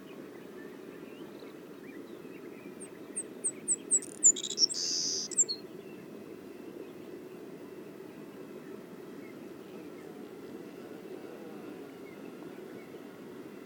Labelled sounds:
Savannah Sparrow (Passerculus sandwichensis)
- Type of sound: song